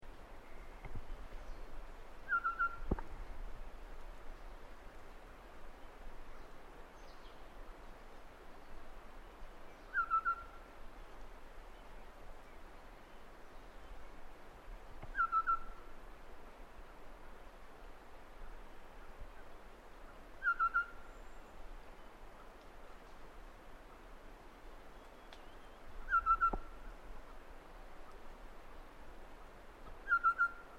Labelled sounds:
Streak-breasted Scimitar Babbler (Pomatorhinus ruficollis)
- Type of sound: call
- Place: Eaglenest Wildlife Sanctuary, Arunachal Pradesh, India
- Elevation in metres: 2200
- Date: 2010-12-25 08:00
- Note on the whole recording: Bird was calling from a low tangle within two meters of me